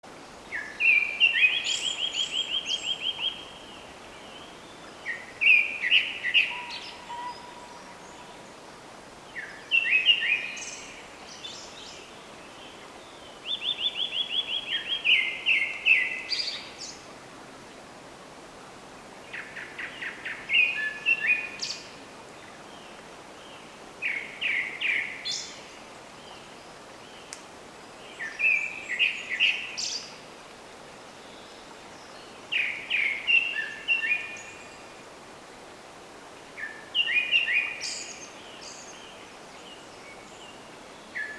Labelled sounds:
Grey-backed Thrush (Turdus hortulorum)
- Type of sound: song, full song: part "the end"
- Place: Mikhaylovskiy rayon, Primorskiy kray, Russian Federation
- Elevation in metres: 260
- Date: 2015-04-27 08:00